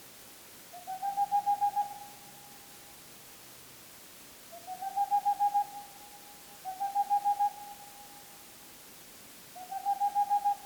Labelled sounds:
Boreal Owl (Aegolius funereus)
- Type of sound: song